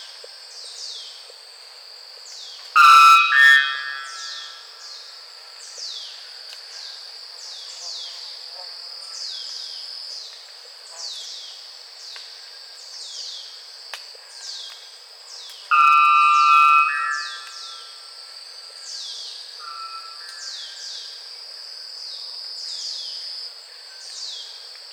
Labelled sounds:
White Bellbird (Procnias albus)
- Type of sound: song